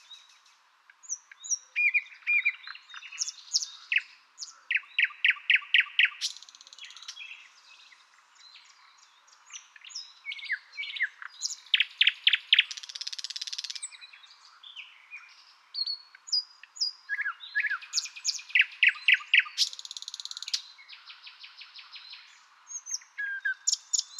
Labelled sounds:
Thrush Nightingale (Luscinia luscinia)
- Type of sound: song